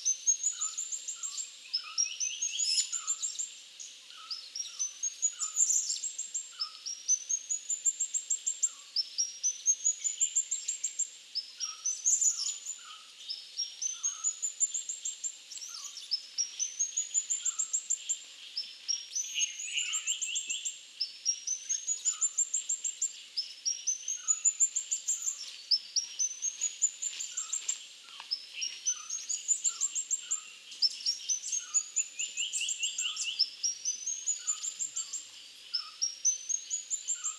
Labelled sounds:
Legge's Flowerpecker (Dicaeum vincens)